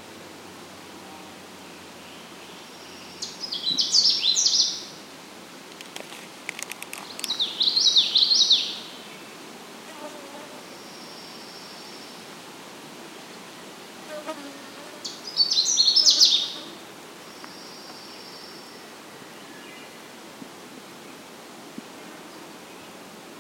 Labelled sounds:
Canada Warbler (Cardellina canadensis)
- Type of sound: song